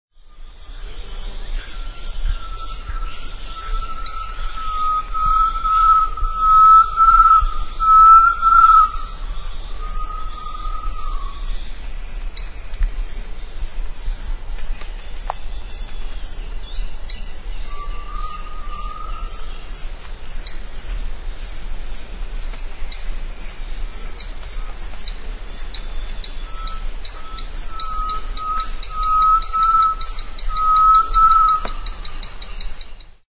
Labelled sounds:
Great Tinamou (Tinamus major)
- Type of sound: song?
- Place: Pantiacolla Lodge, Manu, Madre de Dios, Peru
- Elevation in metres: 450
- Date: 2010-09-12 06:00
- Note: After playback, still not seen!